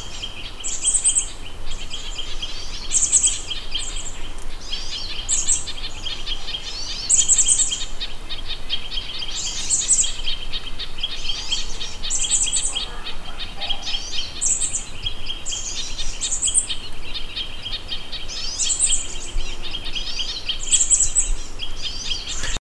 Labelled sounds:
Red Crossbill (Loxia curvirostra)
- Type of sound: call